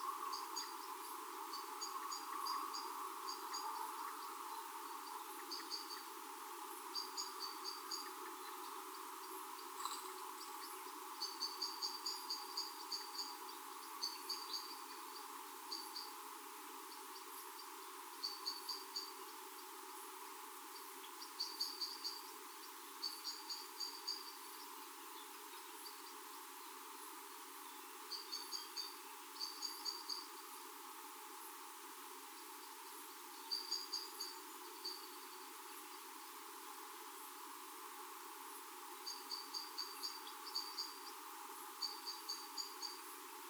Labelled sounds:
Common Blackbird (Turdus merula)